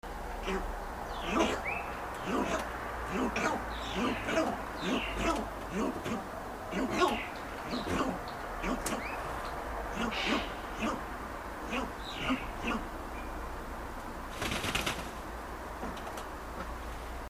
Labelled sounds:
Northern Bald Ibis (Geronticus eremita)
- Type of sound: call
- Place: frontera, cádiz, andalucía, Spain
- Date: 2017-03-01